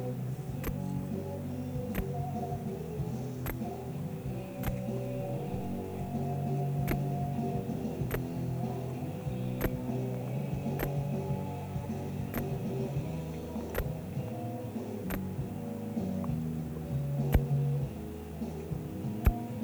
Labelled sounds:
Poecilimon inflatus
- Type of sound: calling song